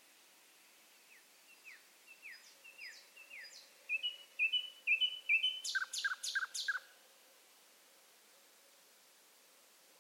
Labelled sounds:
Common Nightingale (Luscinia megarhynchos)
- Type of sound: song